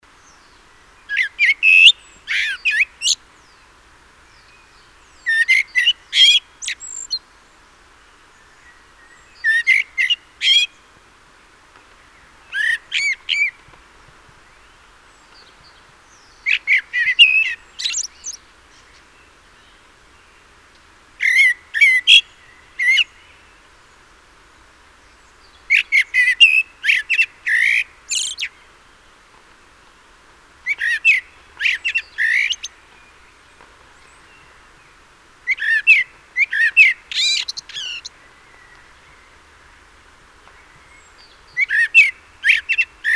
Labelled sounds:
Common Blackbird (Turdus merula)
- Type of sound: song
- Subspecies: merula
- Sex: male
- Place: Warszawa (near Warsaw), Warszawa, Masovian Voivodeship, Poland
- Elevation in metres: 80
- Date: 2013-04-06 18:00
- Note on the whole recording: From the top of the tree